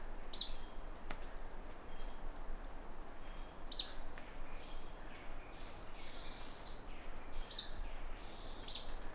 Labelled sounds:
Ornate Flycatcher (Myiotriccus ornatus)
- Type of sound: call
- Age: adult
- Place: Milpe Bird Sanctuary MCF., Ecuador
- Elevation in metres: 1200
- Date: 2022-08-03 09:00